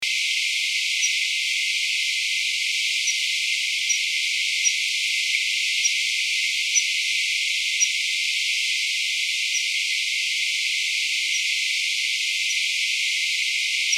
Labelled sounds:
Hodgson's Redstart (Phoenicurus hodgsoni)
- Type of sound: call
- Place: 10km from Maerkang town, Sichuan, China
- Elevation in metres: 2800
- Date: 2012-05-30 16:30